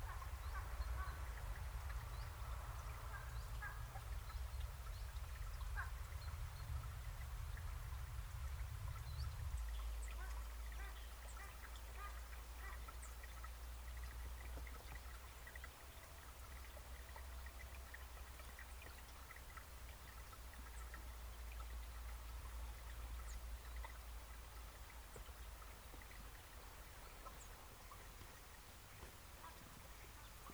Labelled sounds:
Spanish Imperial Eagle (Aquila adalberti)